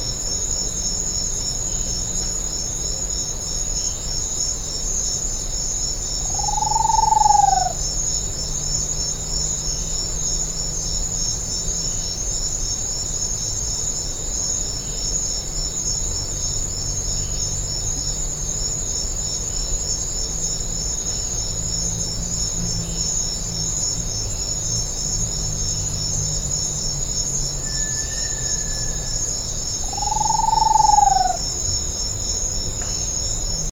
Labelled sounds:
Choco Screech Owl (Megascops centralis)
- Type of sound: song